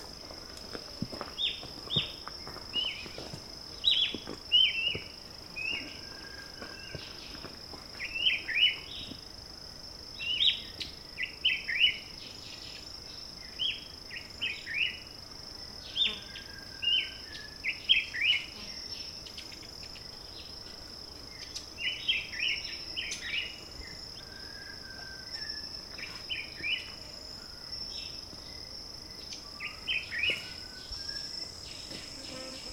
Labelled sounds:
Red-tailed Greenbul (Criniger calurus)
- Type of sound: call
- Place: Bwindi Impenetrable National Park, Kanungu, Western Region, Uganda
- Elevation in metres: 1800
- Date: 2020-03-06 16:00